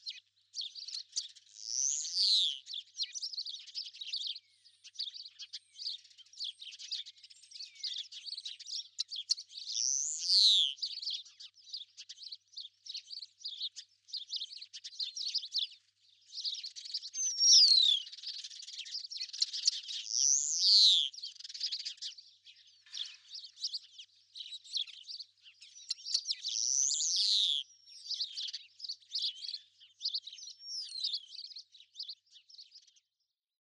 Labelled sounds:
Spotless Starling (Sturnus unicolor)